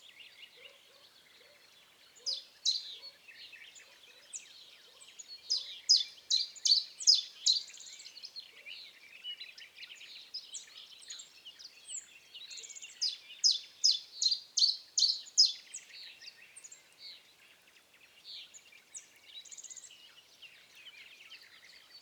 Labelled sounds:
Common Chiffchaff (Phylloscopus collybita)
- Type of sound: song